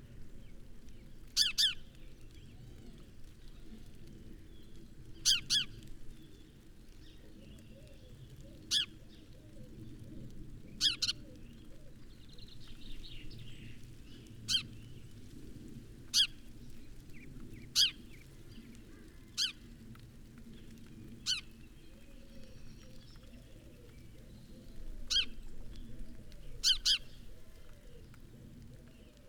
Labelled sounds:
Eurasian Tree Sparrow (Passer montanus)
- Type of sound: call